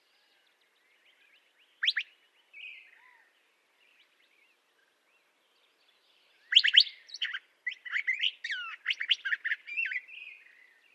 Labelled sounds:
Curve-billed Thrasher (Toxostoma curvirostre)
- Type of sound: song